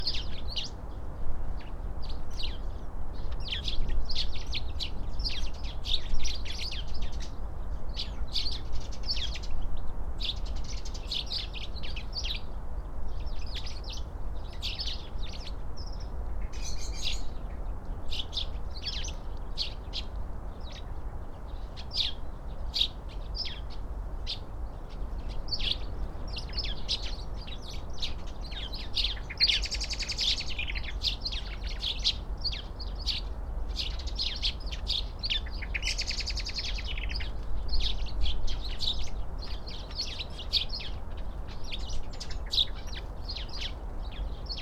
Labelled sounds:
Eurasian Tree Sparrow (Passer montanus)
- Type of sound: call, flight call
- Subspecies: montanus
- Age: adult
- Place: Bempton Cliffs, East Riding of Yorkshire, England, United Kingdom
- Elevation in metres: 90
- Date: 2019-12-13 08:40
- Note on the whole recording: Tree sparrow call ... not filtered ... SASS ... background noise ... birds flocking in bushes near reception ... some wind blast ... taken from extended recording